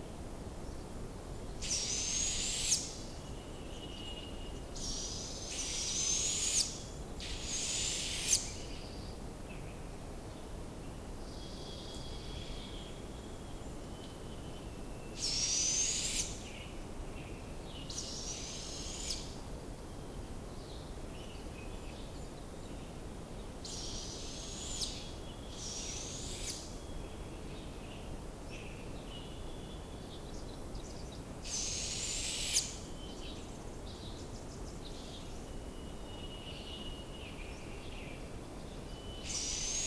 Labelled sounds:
Barred Owl (Strix varia)
- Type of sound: begging call